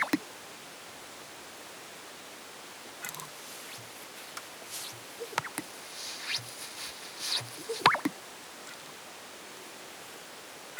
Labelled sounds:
Sage Grouse (Centrocercus urophasianus)